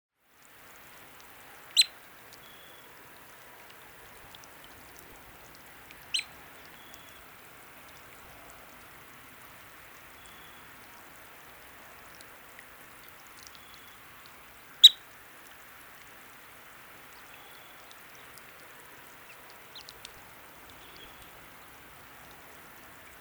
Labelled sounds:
Long-billed Dowitcher (Limnodromus scolopaceus)
- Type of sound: call
- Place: Tijuana Slough NWR, trail from south end of 5th street, Imperial Beach, California, United States
- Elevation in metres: 0
- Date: 2021-03-17 09:15